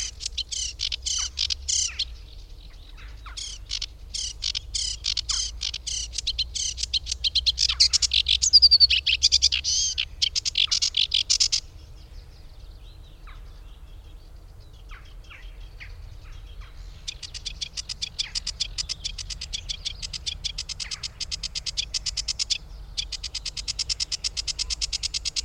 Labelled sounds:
Sedge Warbler (Acrocephalus schoenobaenus)
- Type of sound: song